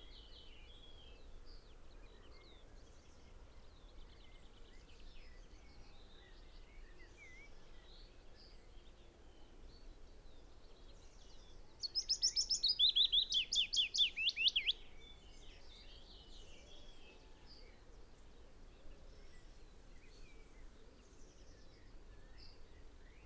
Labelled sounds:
Willow Warbler (Phylloscopus trochilus)
- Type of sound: song